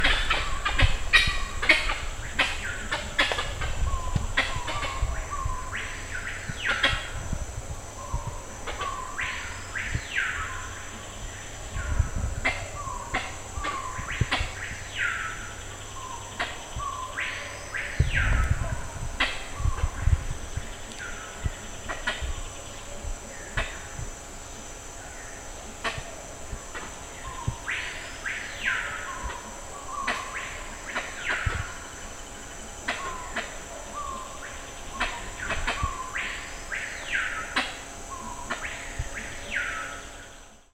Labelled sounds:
Dark-winged Trumpeter (Psophia viridis)
- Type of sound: call
- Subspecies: obscura
- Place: Reserva Biologica do Gurupi, Brazil
- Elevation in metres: 190
- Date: 2017-12-09 07:30